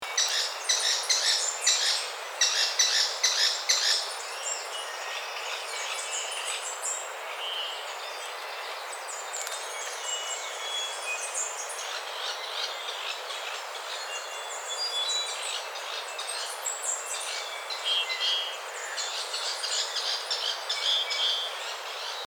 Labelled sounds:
Streak-breasted Treehunter (Thripadectes rufobrunneus)
- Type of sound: song
- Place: Sendero Los Quetzales, Chiriqui Province, Panama
- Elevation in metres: 2300
- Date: 2009-03-22 06:30